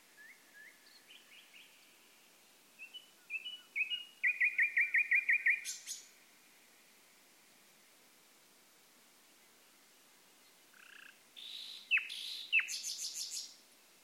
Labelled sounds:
Common Nightingale (Luscinia megarhynchos)
- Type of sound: song